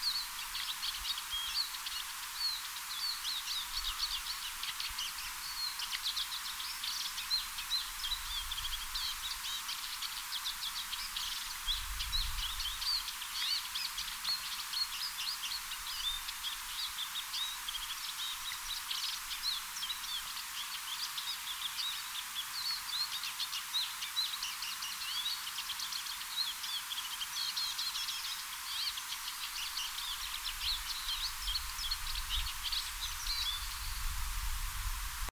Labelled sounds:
Eurasian Siskin (Spinus spinus)
- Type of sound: song